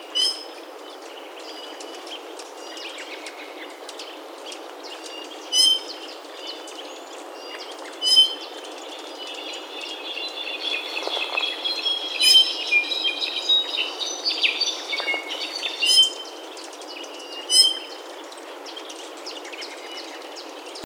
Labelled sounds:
Brown-backed Solitaire (Myadestes occidentalis)